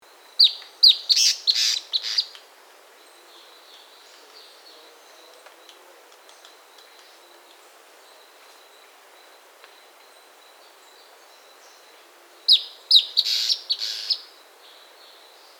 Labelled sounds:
Streak-headed Antbird (Drymophila striaticeps)
- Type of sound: song
- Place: Cabañas San Isidro, Cosanga, Napo, Ecuador
- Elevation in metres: 1800
- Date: 2008-01-12 10:50